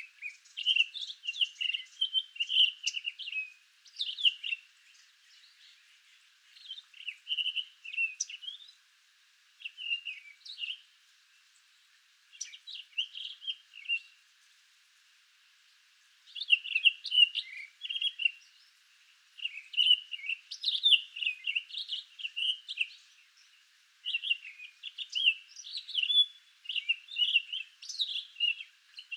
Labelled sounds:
Townsend's Solitaire (Myadestes townsendi)